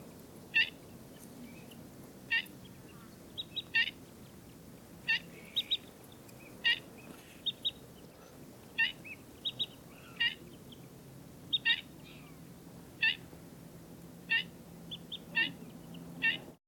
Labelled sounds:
Black-winged Stilt (Himantopus himantopus)
- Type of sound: call
- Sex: male
- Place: Île de Ré (near Les Portes-en-Ré), Charente-Maritime, Nouvelle-Aquitaine, France
- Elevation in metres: 0
- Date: 2021-09-05 17:30